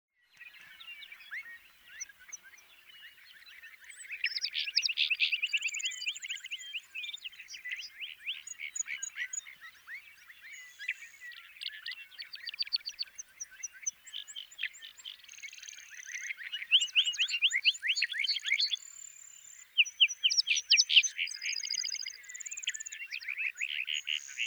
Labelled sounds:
Lark Bunting (Calamospiza melanocorys)
- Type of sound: call, song
- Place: Table Mt Wildlife Habitat Management Area, Torrington, Wyoming, United States
- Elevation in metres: 1300
- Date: 2013-05-18 06:32